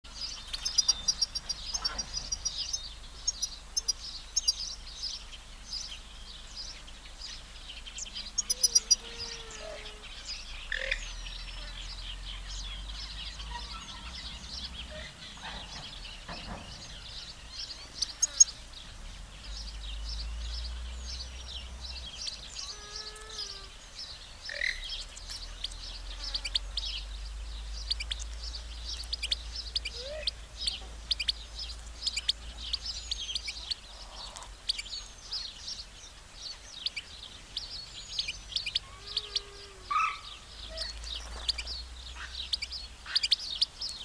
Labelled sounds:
European Goldfinch (Carduelis carduelis)
- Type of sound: call
- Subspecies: parva
- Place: brazo del este, sevilla, andalucía, Spain
- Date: 2016-07-05
- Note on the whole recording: Reclamo de un par de ejemplares posados en un taraje